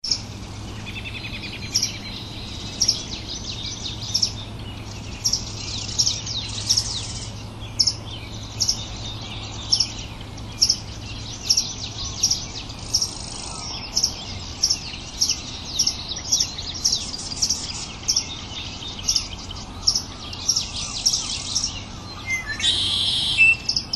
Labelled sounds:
Red-winged Blackbird (Agelaius phoeniceus)
- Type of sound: dawn song
- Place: Swan Lake, Victoria, B.C., Canada
- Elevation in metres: 50
- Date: 2011-05-08 05:20